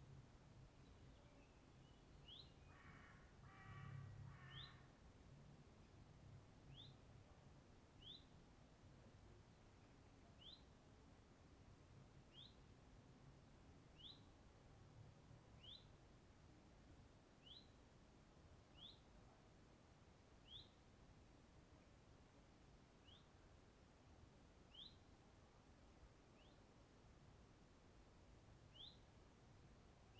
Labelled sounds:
Common Chiffchaff (Phylloscopus collybita)